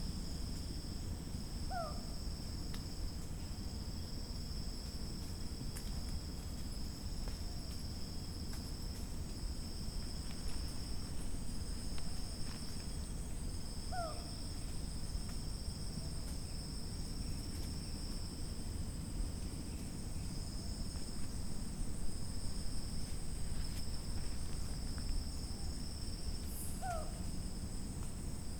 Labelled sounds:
Collared Scops Owl (Otus lettia)
- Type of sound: song
- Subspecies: lettia
- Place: Kep NP, Cambodia
- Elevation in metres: 120
- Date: 2014-02-11 18:25